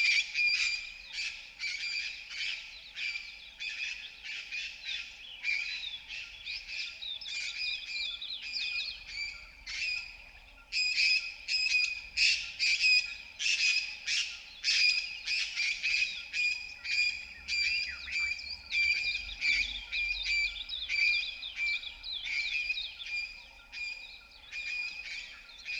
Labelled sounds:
Brown-necked Parrot (Poicephalus fuscicollis)
- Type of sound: call